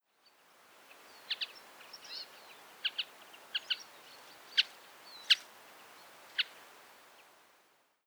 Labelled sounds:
Brambling (Fringilla montifringilla)
- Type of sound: flight call
- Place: Sääre, Saaremaa Parish, Saare maakond, Estonia
- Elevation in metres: 0
- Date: 2021-10-12 07:30